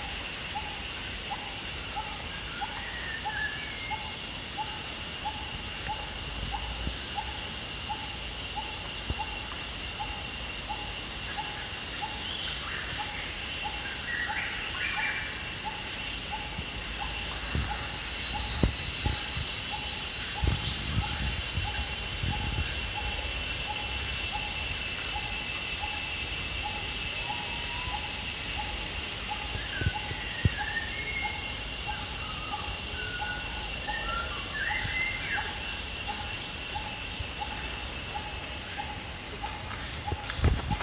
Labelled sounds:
Malabar Barbet (Psilopogon malabaricus)
- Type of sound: call